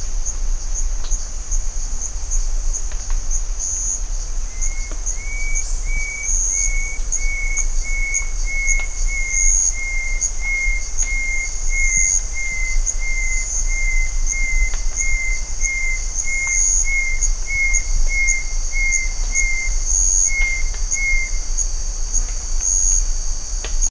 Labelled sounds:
Rondonia Bushbird (Clytoctantes atrogularis)
- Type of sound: song